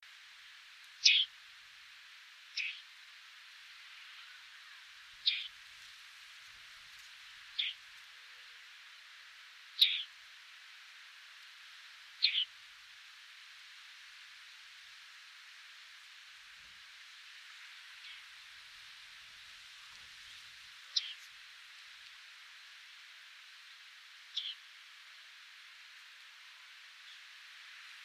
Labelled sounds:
Dartford Warbler (Curruca undata)
- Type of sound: call
- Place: New Forest National Park (near Calshot), Hampshire, England, United Kingdom
- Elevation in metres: 0
- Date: 2014-07-06 17:00